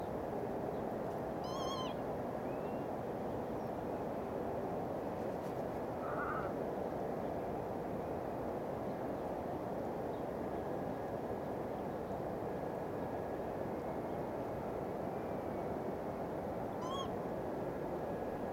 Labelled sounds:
Northern Lapwing (Vanellus vanellus)
- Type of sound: flight call
- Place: Albufera de València(near Catarroja), Valencia, Comunidad Valenciana, Spain
- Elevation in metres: 0
- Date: 2020-09-09 07:00